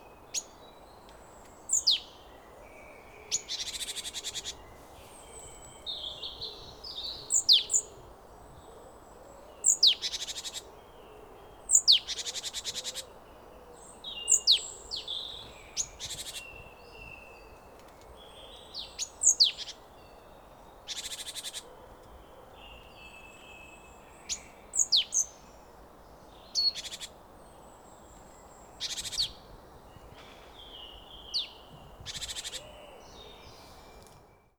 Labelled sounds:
Great Tit (Parus major)
- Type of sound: call